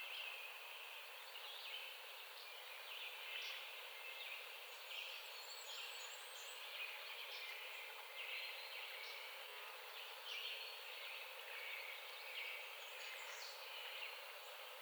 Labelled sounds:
Belted Kingfisher (Megaceryle alcyon)
- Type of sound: call